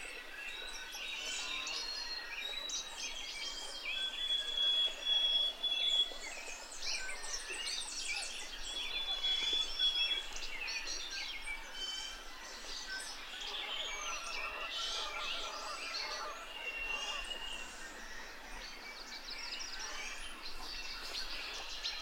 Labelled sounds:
Harris's Sparrow (Zonotrichia querula)